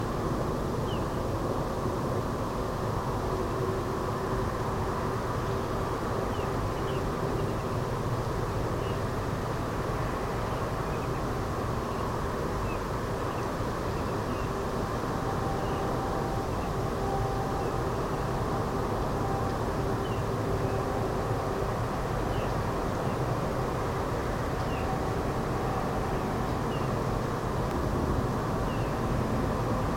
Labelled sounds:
Ruddy Turnstone (Arenaria interpres)
- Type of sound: nocturnal flight call
- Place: Wendlohstraße (near Hamburg), Hamburg, Germany
- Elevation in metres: 10
- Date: 2021-05-10 01:00